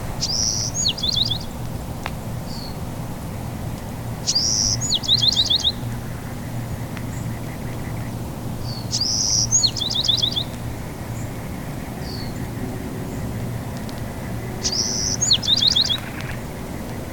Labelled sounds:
Bewick's Wren (Thryomanes bewickii)
- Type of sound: song
- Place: Biosphere 2, Pinal County, Arizona, United States
- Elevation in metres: 1200
- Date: 2018-02-16 07:28